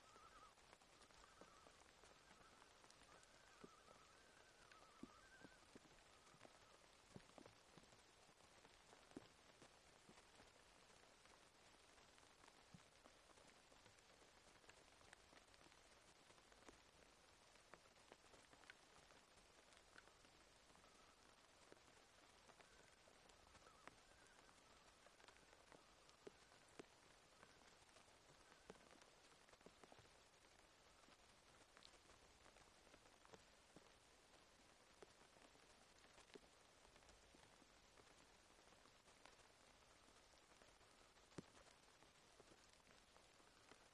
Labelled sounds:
Common Loon (Gavia immer)
- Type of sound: call